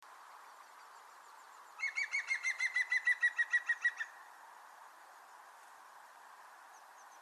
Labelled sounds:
European Green Woodpecker (Picus viridis)
- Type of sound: song
- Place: Neuenheimer Feld, Rhein-Neckar-Kreis (near Heidelberg), Karlsruhe, Baden-Württemberg, Germany
- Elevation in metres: 110
- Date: 2018-12-28 16:12